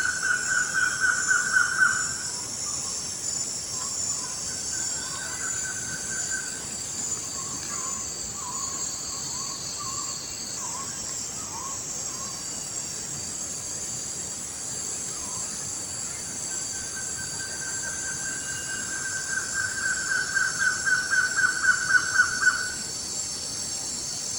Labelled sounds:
Gartered Trogon (Trogon caligatus)
- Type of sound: song